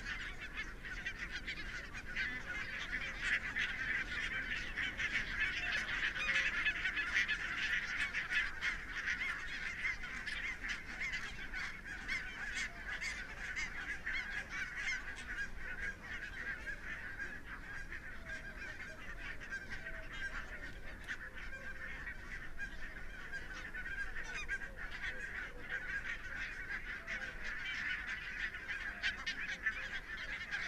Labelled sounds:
Barnacle Goose (Branta leucopsis)